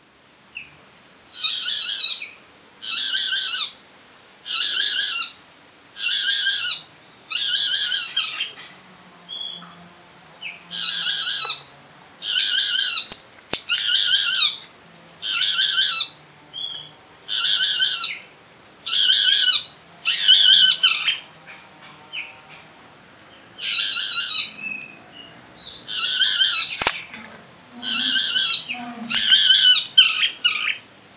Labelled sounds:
Boat-billed Flycatcher (Megarynchus pitangua)
- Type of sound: song
- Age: adult
- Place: Reserva do Setor Sítio de Recreio Caraíbas-Goiânia, Goiás, Brazil
- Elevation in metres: 750
- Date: 2021-12-29 10:30